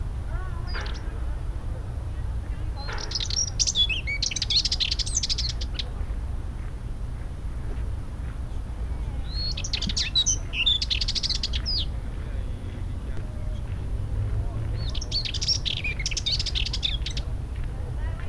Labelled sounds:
Eastern Subalpine Warbler (Curruca cantillans)
- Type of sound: song
- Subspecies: cantillans
- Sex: male
- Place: Nago-torbole, Trentino, Trentino-Alto Adige, Italy
- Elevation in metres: 200
- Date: 2021-05-22 11:10